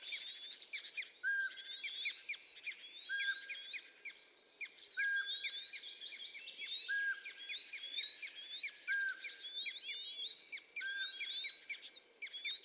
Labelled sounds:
Eurasian Pygmy Owl (Glaucidium passerinum)